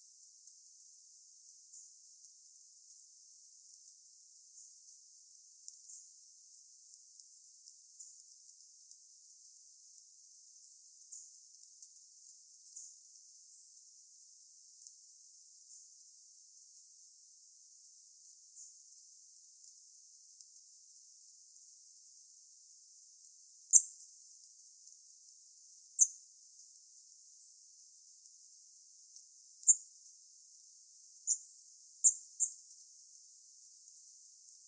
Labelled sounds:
Jamaican Blackbird (Nesopsar nigerrimus)
- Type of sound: call